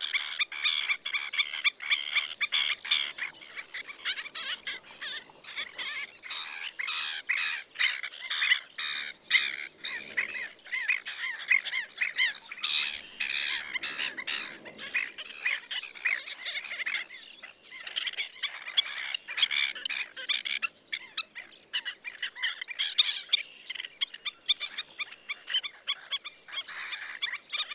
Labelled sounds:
Black-necked Stilt (Himantopus mexicanus)